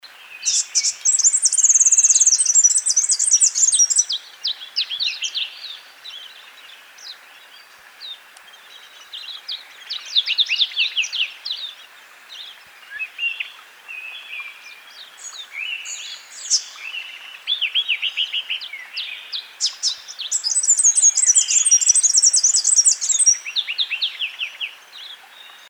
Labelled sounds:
Southern Double-collared Sunbird (Cinnyris chalybeus)
- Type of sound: song
- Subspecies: chalybeus
- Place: Kransvleipoort, Western Cape, South Africa
- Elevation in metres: 300
- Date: 2017-09-16